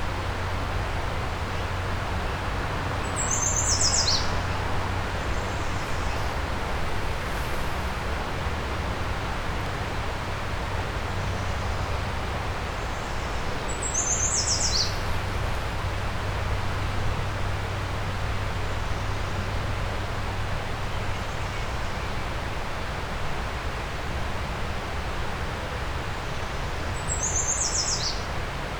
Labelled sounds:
American Yellow Warbler (Setophaga aestiva)
- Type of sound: song